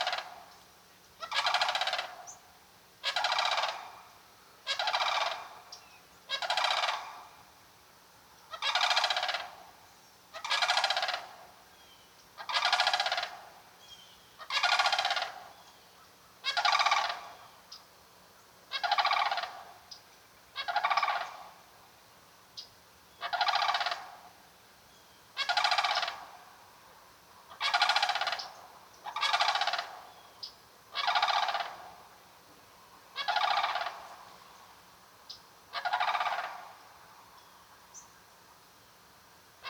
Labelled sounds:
Sandhill Crane (Antigone canadensis)
- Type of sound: call